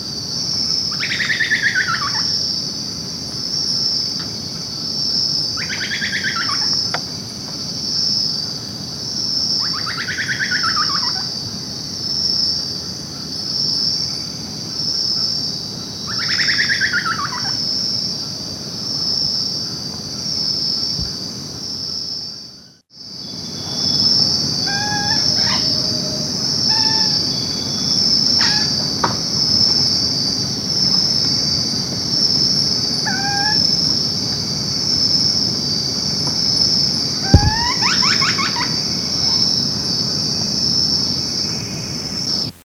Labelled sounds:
Amazonian Barred Woodcreeper (Dendrocolaptes certhia)